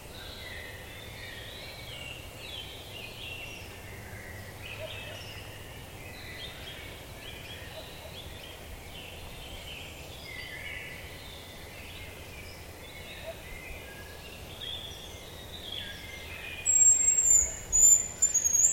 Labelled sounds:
Hazel Grouse (Tetrastes bonasia)
- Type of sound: song